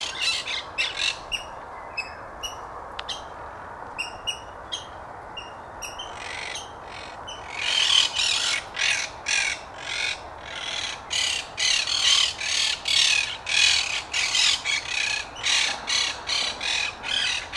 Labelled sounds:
Monk Parakeet (Myiopsitta monachus)
- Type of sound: call
- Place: L'Alt Empordà (near Castelló d'Empúries), Girona, Catalunya, Spain
- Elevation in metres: 0
- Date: 2016-08-12 07:00